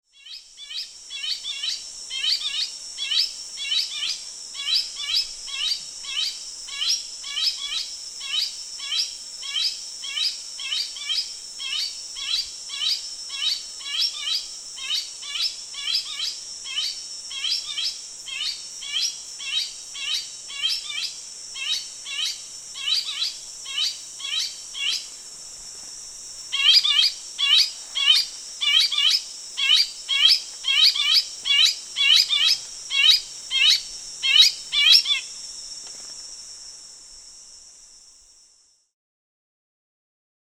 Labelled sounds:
Finsch's Bulbul (Iole finschii)
- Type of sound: call
- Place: Borneo Rainforest Lodge, Sabah, Borneo, Malaysia
- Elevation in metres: 240